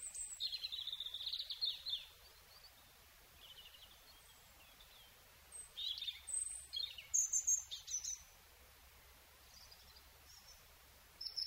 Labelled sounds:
European Robin (Erithacus rubecula)
- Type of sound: song